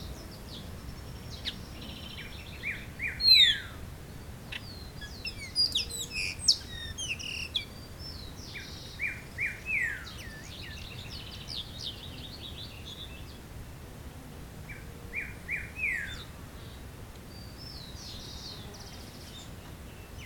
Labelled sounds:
Greyish Baywing (Agelaioides badius)